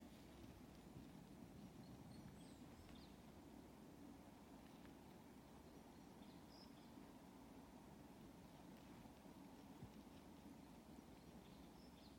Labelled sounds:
Red Crossbill (Loxia curvirostra)
- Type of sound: song
- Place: Uppsala, Uppsala, Uppsala län, Sweden
- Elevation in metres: 70
- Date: 2021-07-23 06:29
- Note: Big with many dead pines in a deep mixed forest